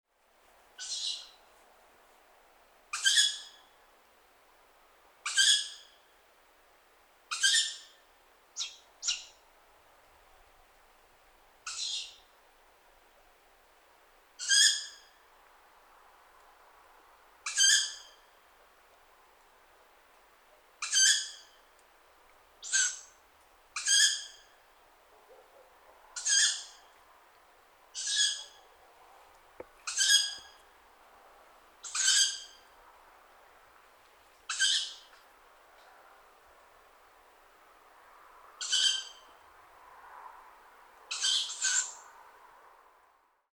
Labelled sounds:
Tawny Owl (Strix aluco)
- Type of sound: alarm call, begging call
- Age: juvenile
- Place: Działdowo (near Księży Dwór), działdowski, warmińsko-mazurskie, Poland
- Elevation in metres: 150
- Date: 2015-07-02 23:30